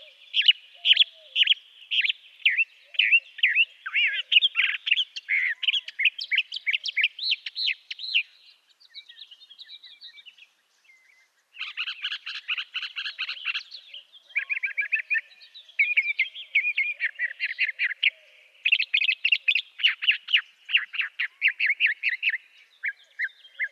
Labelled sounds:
Northern Mockingbird (Mimus polyglottos)
- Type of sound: song